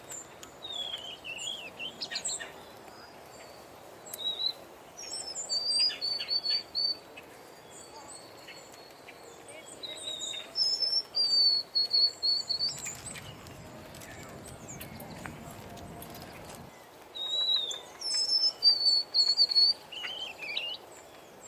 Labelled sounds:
White-throated Sparrow (Zonotrichia albicollis)
- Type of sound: song
- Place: New York, New York County, New York, United States
- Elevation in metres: 20
- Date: 2018-12-09 16:00